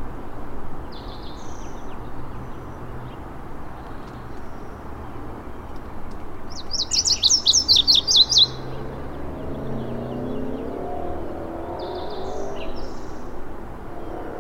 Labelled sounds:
Indigo Bunting (Passerina cyanea)
- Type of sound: song